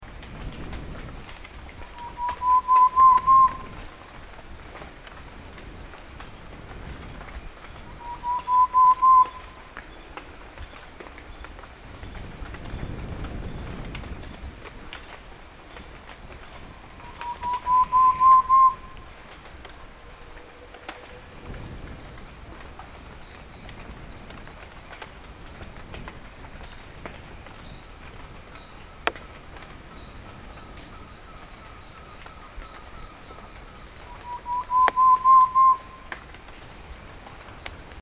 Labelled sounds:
Tapajos Antpitta (Myrmothera subcanescens)
- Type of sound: song
- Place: Floresta Estadual Rio Preto-Jacundá, Machadinho d'Oeste, Rondônia, Brazil
- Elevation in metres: 80
- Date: 2014-02-01 07:00